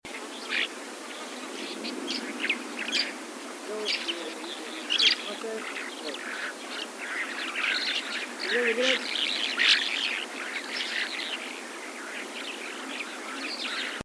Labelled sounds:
Bimaculated Lark (Melanocorypha bimaculata)
- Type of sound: flight call
- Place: Desert National Park, Thar Desert, near Jaisalmer, Rajasthan, India
- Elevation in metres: 170
- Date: 2013-01-22 08:30